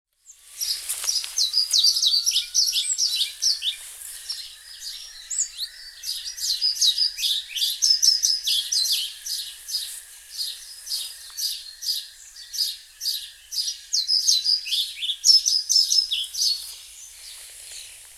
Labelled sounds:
European Pied Flycatcher (Ficedula hypoleuca)
- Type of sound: song
- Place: Tammela, Forssa sub-region, Tavastia Proper, Finland
- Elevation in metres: 110
- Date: 2019-05-27 06:30